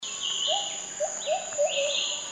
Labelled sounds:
Plumbeous Pigeon (Patagioenas plumbea)
- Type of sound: song
- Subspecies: delicata
- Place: Almeirim/Pará, Brazil
- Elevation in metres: 80
- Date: 2011-07-15 08:00